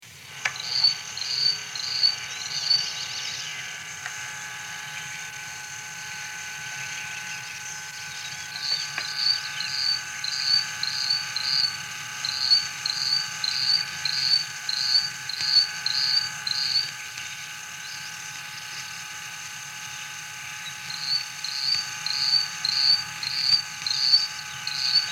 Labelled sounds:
Dalat Bush Warbler (Locustella idonea)
- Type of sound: song
- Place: Cong Troi, South Annam, Vietnam
- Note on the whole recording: The taxon in this recording is often called B. mandelli. See here